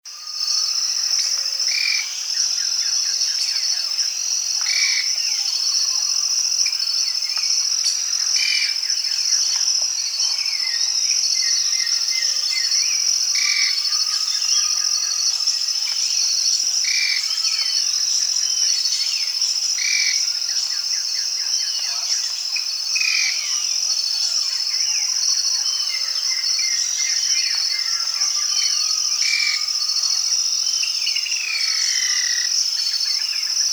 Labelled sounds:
Acre Tody-Tyrant (Hemitriccus cohnhafti)
- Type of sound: song?
- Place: Portillo, S of Iberia, Madre de Dios, Peru
- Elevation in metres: 300
- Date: 2011-11-16 05:15
- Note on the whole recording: Natural song at dawn from an unseen bird in dense dying Guadua stand with almost no overstory on sandy soil. Bird probably 4m up